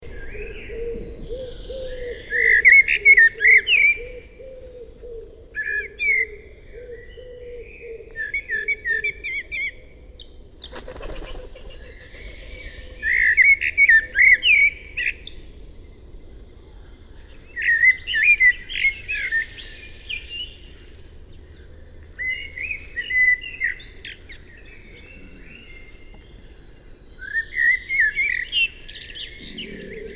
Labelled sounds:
Common Blackbird (Turdus merula)
- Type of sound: song
- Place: Årike fyris (near Uppsala), Uppsala, Uppsala län, Sweden
- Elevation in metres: 0
- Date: 2019-06-01 06:00